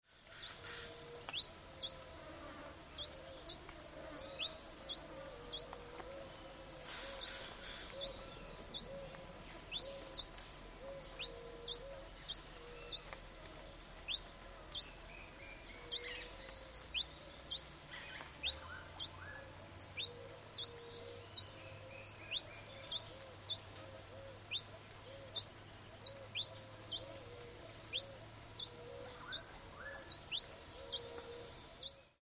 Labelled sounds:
Little Hermit (Phaethornis longuemareus)
- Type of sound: song
- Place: Delta Amacuro, Tucupita, Venezuela
- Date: 2008-08-20